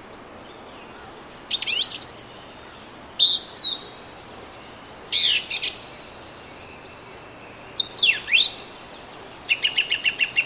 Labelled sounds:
Song Thrush (Turdus philomelos)
- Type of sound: song